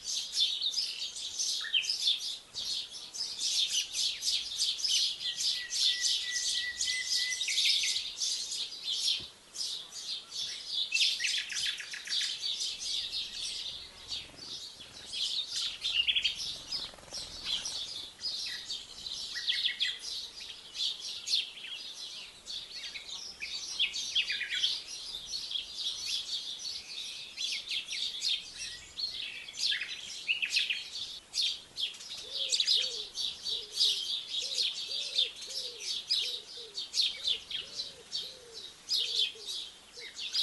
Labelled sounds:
House Sparrow (Passer domesticus)